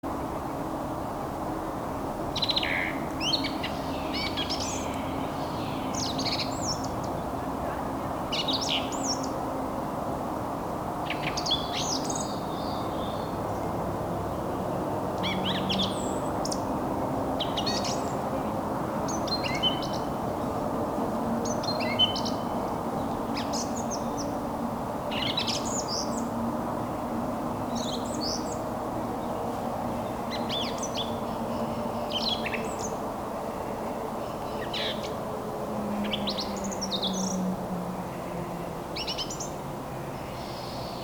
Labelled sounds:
Song Thrush (Turdus philomelos)
- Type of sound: song
- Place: Urzhumka, Zvenigovsky District, Mari El Republic, Russian Federation
- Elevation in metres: 70
- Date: 2023-04-11 18:00